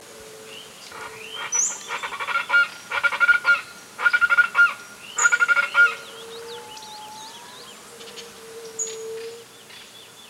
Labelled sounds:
Rufous-bellied Chachalaca (Ortalis wagleri)
- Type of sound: dawn song
- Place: Panuco road, Sinaloa, Mexico
- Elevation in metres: 600
- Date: 2002-04-04 10:00
- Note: ID certainty 100%. (Archiv. tape 146 side B track 6 seq. B)